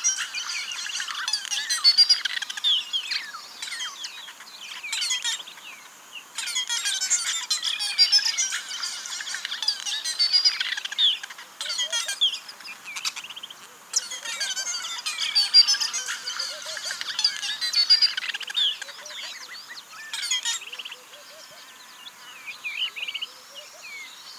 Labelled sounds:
Lesser Masked Weaver (Ploceus intermedius)